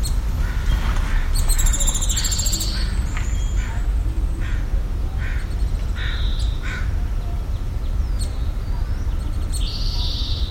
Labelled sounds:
Downy Woodpecker (Dryobates pubescens)